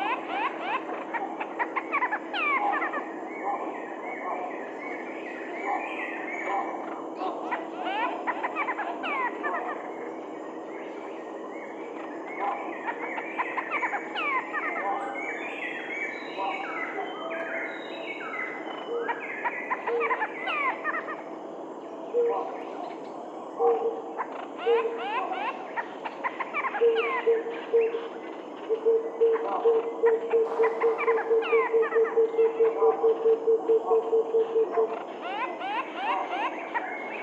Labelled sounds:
Tambourine Dove (Turtur tympanistria)
- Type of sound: song